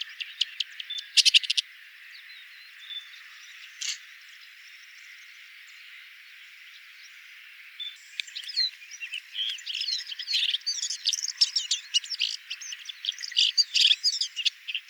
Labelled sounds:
Red-backed Shrike (Lanius collurio)
- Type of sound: song